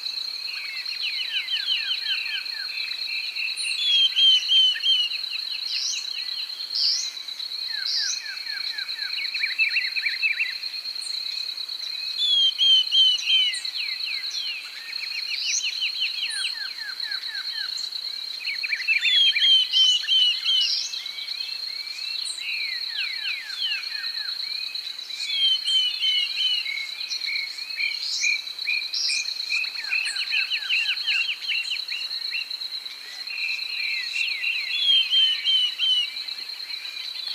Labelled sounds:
Chestnut-crowned Becard (Pachyramphus castaneus)
- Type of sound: song